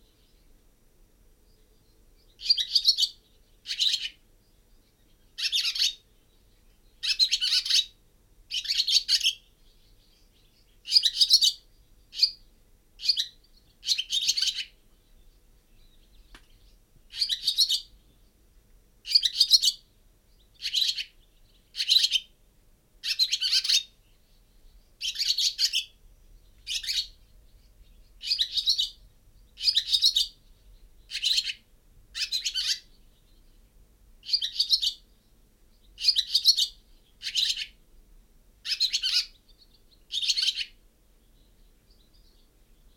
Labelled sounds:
Barn Swallow (Hirundo rustica)
- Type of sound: call